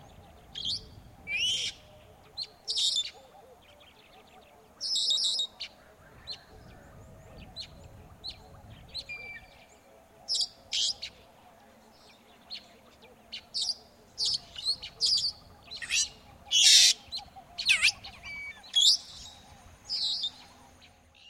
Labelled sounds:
Senegal Parrot (Poicephalus senegalus)
- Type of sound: flight call
- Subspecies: versteri
- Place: Boromo, Boucle du Mouhoun Region, Burkina Faso
- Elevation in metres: 240
- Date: 2017-10-19 17:00
- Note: Very common in this area. All birds observed were of the Versteri subspecies